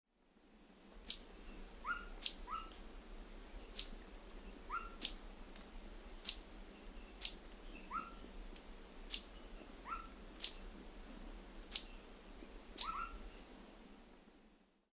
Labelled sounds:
White-browed Spinetail (Hellmayrea gularis)
- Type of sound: call, song
- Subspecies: gularis
- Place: Esmeraldas: Cayapachupa, Cordillera de Toisán, Cotacachi-Cayapas Ecological Reserve, Ecuador
- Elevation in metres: 3200